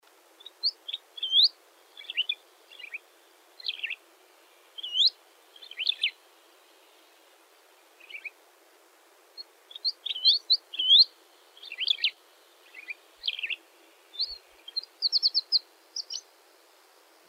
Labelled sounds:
Tawny-headed Swallow (Alopochelidon fucata)
- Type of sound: call, song
- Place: Patrocínio, Minas Gerais State, Brazil
- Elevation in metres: 1225
- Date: 2013-08-25 16:00